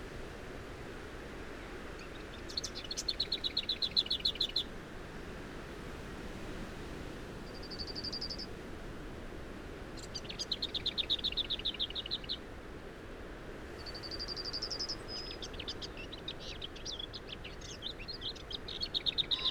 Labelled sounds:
Lesser Whitethroat (Curruca curruca)
- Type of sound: song